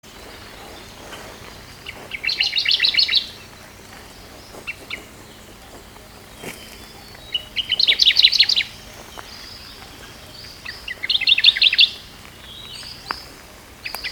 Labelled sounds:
Radde's Warbler (Phylloscopus schwarzi)
- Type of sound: call, song
- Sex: male
- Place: Gornyy Khutor, Chernigovskiy rayon, Primorskiy kray, Russian Federation
- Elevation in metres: 180
- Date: 2015-05-19 09:00